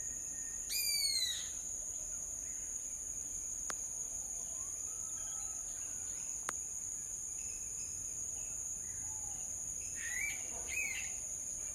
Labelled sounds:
Indian Pitta (Pitta brachyura)
- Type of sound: call, song
- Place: Baduraliya Bus Stand (near Kamburawala), Kalutara, Western Province, Sri Lanka
- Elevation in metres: 30
- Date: 2020-03-27 09:00